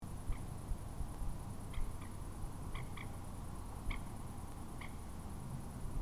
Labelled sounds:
Common Moorhen (Gallinula chloropus)
- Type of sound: nocturnal flight call
- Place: Herford, Mozartstraße (near Herford), Detmold, Nordrhein-Westfalen, Germany
- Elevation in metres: 100
- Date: 2022-07-13 01:30
- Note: nocturnal flight calls at 01:30 CEST (birdnet pi)